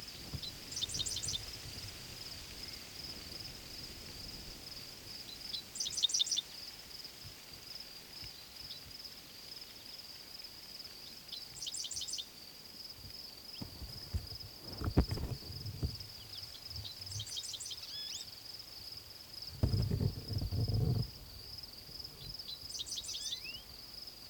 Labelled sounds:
Dickcissel (Spiza americana)
- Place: Jackson Township (near Shakopee), Scott County, Minnesota, United States
- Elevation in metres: 240
- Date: 2022-06-12 07:00